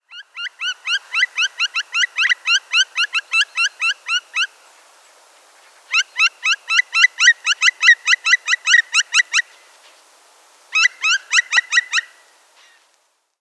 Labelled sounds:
Black Woodpecker (Dryocopus martius)
- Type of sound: flight call
- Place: Tromsdalen, Verdal, Nord-Trøndelag, Norway
- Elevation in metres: 260
- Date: 2016-02-09 13:00